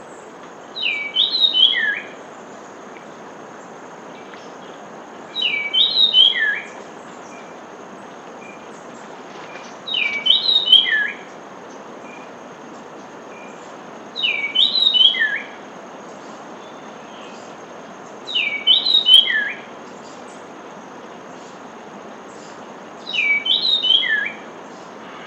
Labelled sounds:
White-breasted Wood Wren (Henicorhina leucosticta)
- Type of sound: song
- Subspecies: inornata
- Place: Trail to the Rio Mira 4 km. west of Alto Tambo, Esmeraldas, Ecuador
- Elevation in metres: 500
- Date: 2010-12-17 11:15
- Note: After playback of Stripe-throated Wren